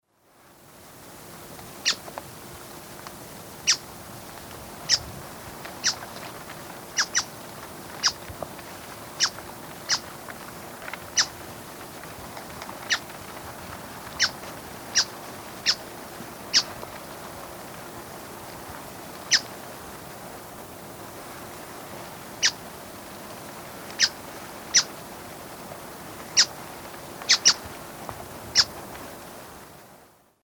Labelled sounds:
Buff-browed Foliage-gleaner (Syndactyla rufosuperciliata)
- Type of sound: call
- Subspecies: cabanisi
- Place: Zamora-Chinchipe: Mirador, Cordillera del Condor, Ecuador
- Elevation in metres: 1950